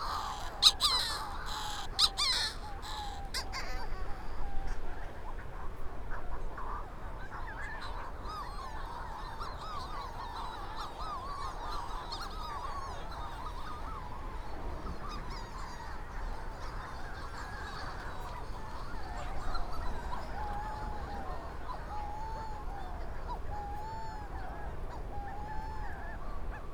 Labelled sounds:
Manx Shearwater (Puffinus puffinus)